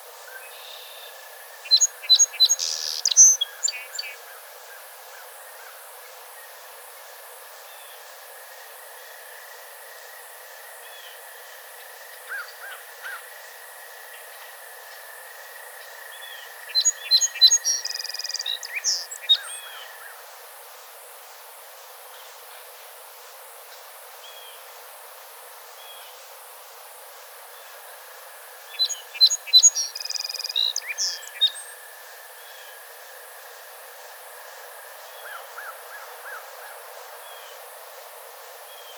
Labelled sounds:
Song Sparrow (Melospiza melodia)
- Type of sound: song